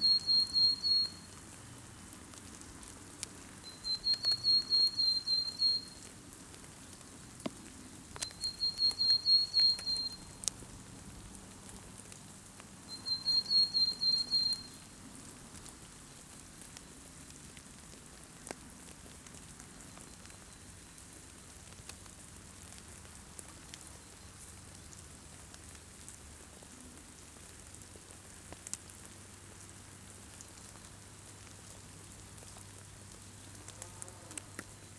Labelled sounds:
Willow Tit (Poecile montanus)